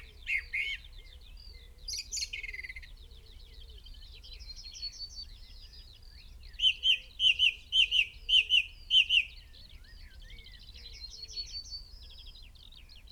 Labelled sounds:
Song Thrush (Turdus philomelos)
- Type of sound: song